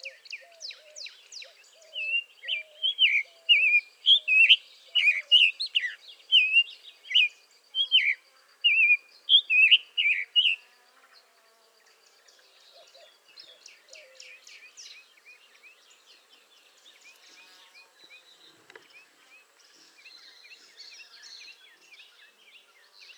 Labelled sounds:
Summer Tanager (Piranga rubra)
- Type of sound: song